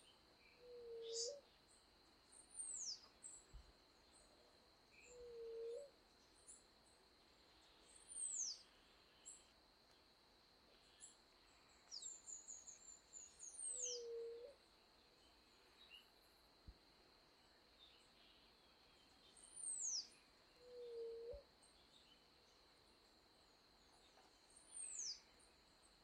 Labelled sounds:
Bananaquit (Coereba flaveola)
- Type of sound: song